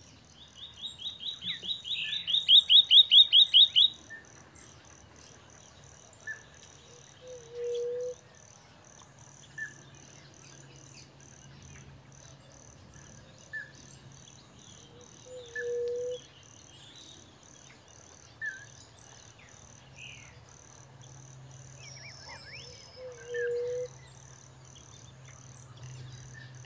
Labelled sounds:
White-tipped Dove (Leptotila verreauxi)
- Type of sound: song